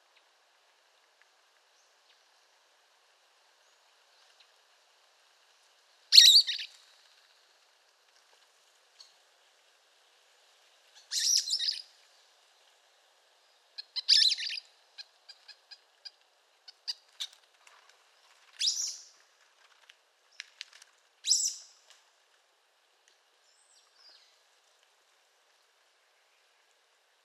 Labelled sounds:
Sulphur-bellied Flycatcher (Myiodynastes luteiventris)
- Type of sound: call